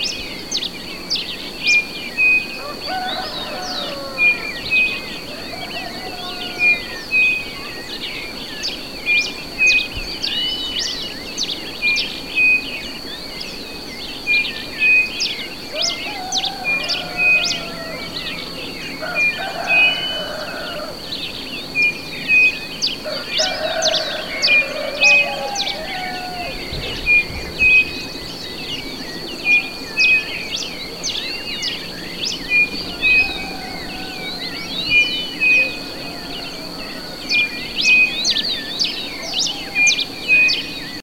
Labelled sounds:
Striped Cuckoo (Tapera naevia)
- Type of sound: call